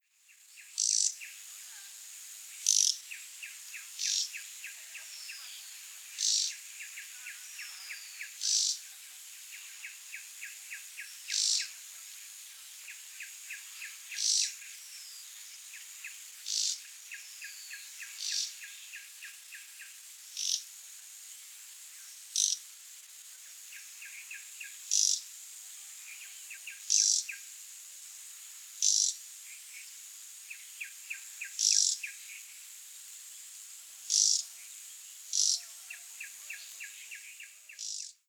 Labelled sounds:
Taiga Flycatcher (Ficedula albicilla)
- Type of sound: call
- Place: Sauraha, central region, Nepal
- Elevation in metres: 180
- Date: 1987-01-12 10:30
- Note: call of second calendar-year bird